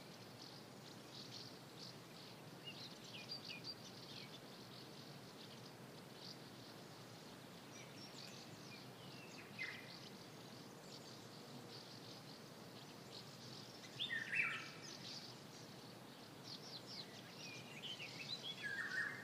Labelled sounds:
Eurasian Golden Oriole (Oriolus oriolus)